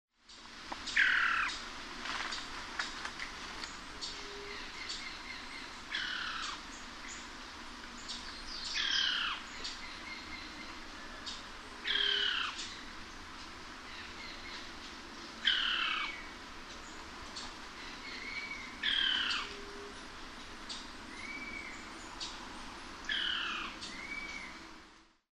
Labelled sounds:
Collared Trogon (Trogon collaris)
- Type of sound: call
- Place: Finca El Zur, Escuintla, Guatemala
- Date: 2024-02-10 09:00